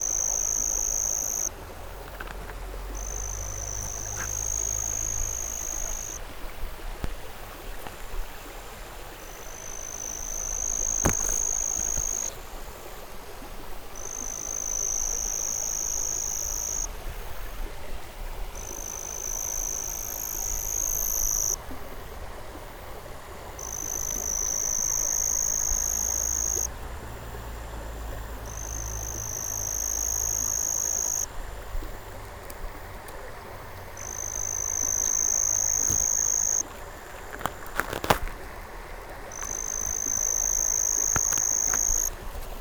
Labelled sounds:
Pteronemobius heydenii
- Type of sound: calling song
- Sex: male
- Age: adult
- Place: Fluminimaggiore, Sud Sardegna, Sardegna, Italy
- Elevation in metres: 60
- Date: 2013-08-16 23:00